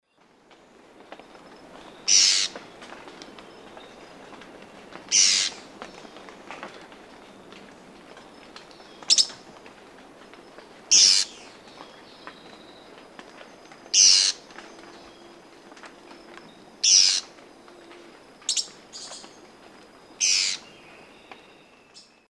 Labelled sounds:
Esmeraldas Antbird (Sipia nigricauda)
- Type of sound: call, calls
- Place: Esmeraldas: Río Negro Chico, S of Alto Tambo, Ecuador
- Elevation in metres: 1100